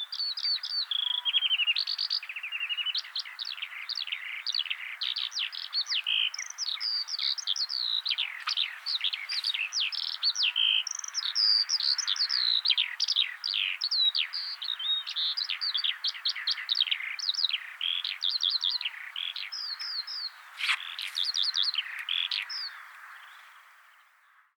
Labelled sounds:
Eurasian Skylark (Alauda arvensis)
- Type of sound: song